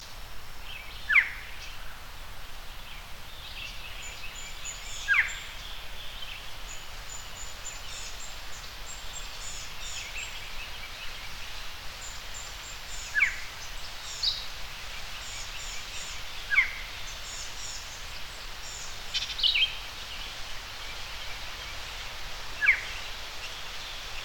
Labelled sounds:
Yellow-breasted Chat (Icteria virens)
- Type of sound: song
- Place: Devil Den's SP, AR, United States
- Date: 1999-04-25 07:00
- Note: ID certainty 100%. (Archiv. tape 73 side A track 35 seq. B)